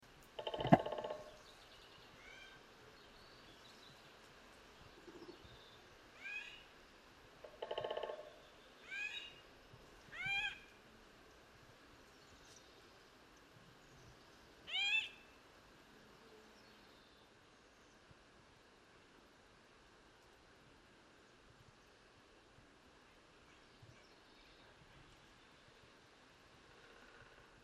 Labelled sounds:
Acorn Woodpecker (Melanerpes formicivorus)
- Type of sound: call, drumming
- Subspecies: formicivorus
- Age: adult
- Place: South Fork Cave Creek Canyon, Chiricahua Mountains, Cochise County, Arizona, United States
- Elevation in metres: 1500
- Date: 2020-04-28 07:12
- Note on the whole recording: second long recording of a major episode of settling relationships within/between clans; there are at least six to eight birds involved, although usually only two or three individuals at a time; generally at medium height in live and dead conifers; drumming on dead, broken off limbs of conifers; there were about five or six chases that I could see during the first ten minutes; interval shortened at 9:54; good set of drums 3:45 to 4:50; interval shortened at 10:05, includes a physical fight 12:40 in which two birds were locked in fight in flight, and fell to the ground in a swirling, tumbling fashion, and continued to struggle, still somewhat locked, on the ground for 15 seconds with wings raised; one of those birds then flew to join another bird high in a tree and promptly copulated with her; gradually less interaction, although the groups stayed close, drumming and tapping; a.k.a. M. f. aculeata; 2nd of two recordings, the other is XC616751